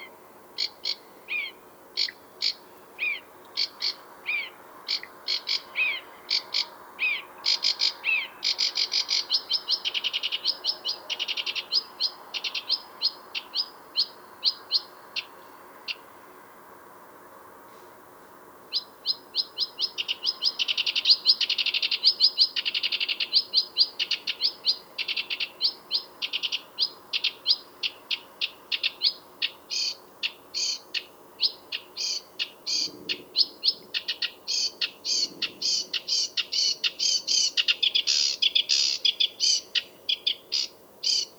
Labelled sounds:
Sedge Warbler (Acrocephalus schoenobaenus)